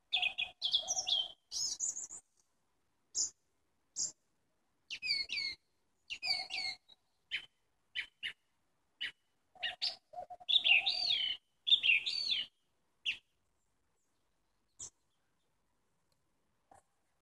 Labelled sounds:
Song Thrush (Turdus philomelos)
- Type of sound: song